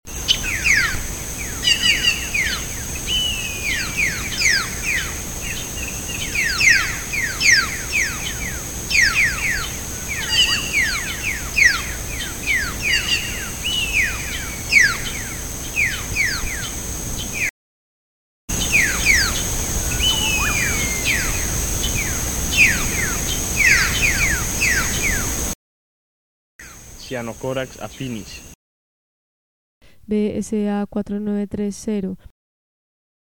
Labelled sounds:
Black-chested Jay (Cyanocorax affinis)
- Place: SFF Los Colorados, Colombia
- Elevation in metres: 300
- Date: 1996-01-08